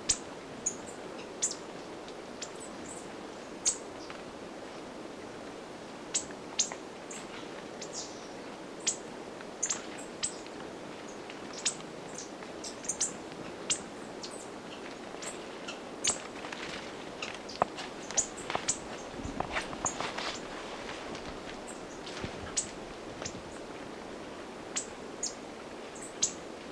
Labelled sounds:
Grey-hooded Bush Tanager (Cnemoscopus rubrirostris)
- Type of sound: call